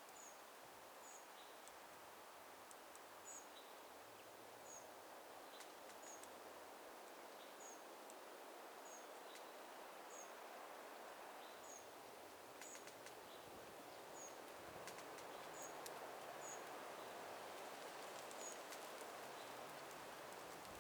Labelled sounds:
Eurasian Wren (Troglodytes troglodytes)